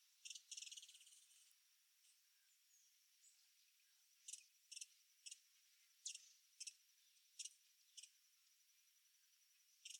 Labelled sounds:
Purple-bibbed Whitetip (Urosticte benjamini)
- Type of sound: call
- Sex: male
- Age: adult
- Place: Mindo, Cantón San Miguel de Los Bancos, Pichincha, Ecuador
- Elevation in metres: 1500
- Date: 2023-10-03 08:30
- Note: hovering at feeder